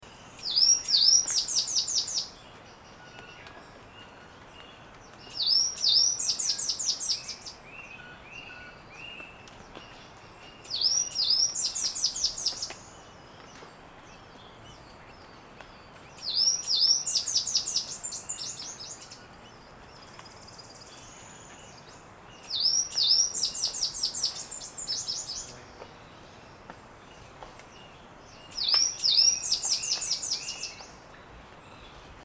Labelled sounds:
Tricolored Brushfinch (Atlapetes tricolor)
- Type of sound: song
- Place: Mindo, San Miguel de los Bancos, Pichincha, Ecuador
- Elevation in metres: 1300
- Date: 1996-11-28 09:00
- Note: No filtering or editing. I'm going through old tapes and apologize that I do not have notes on habitat, behavior, plumage, etc. I have only voice i.d. to species, recorded in the field